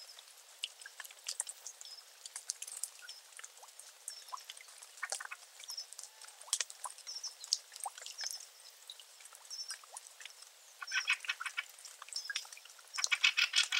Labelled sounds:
Fieldfare (Turdus pilaris)
- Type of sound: call